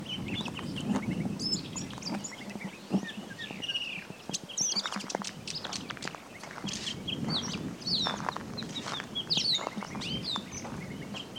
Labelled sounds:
Mocking Cliff Chat (Thamnolaea cinnamomeiventris)
- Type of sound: call
- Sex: male, uncertain
- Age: adult
- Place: Mooipoort farm, east of Bloemfontein, Bloemfontein, Free State, South Africa
- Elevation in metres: 1500
- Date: 2022-09-02 10:00
- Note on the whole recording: Male displaying towards female. New distribution record